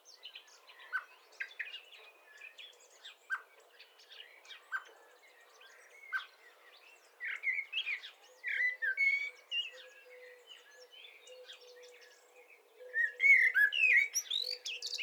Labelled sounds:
Common Blackbird (Turdus merula)